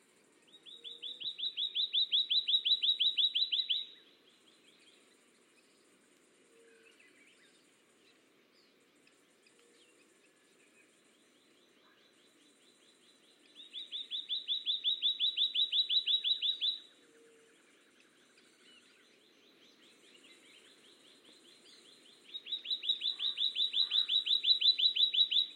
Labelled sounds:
Scrub Greenlet (Hylophilus flavipes)
- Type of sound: song
- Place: Mana Dulce, Tolima, Colombia
- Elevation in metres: 380
- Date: 2017-01-21 09:30